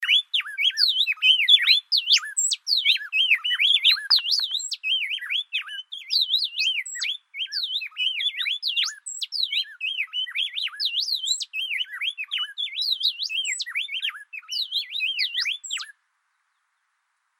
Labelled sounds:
Plain-tailed Wren (Pheugopedius euophrys)
- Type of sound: song
- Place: Apalla-Andmarca road, Junín About 4 km from Apalla, Peru
- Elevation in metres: 3200
- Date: 2015-06-04 14:30